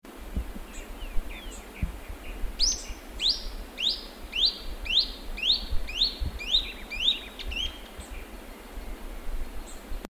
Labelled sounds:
Olivaceous Woodcreeper (Sittasomus griseicapillus)
- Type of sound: song
- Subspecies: sylviellus
- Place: Itararé, São Paulo, Brazil
- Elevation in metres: 750
- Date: 2011-09-04 07:00
- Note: FNJV 29913 - Casa da Floresta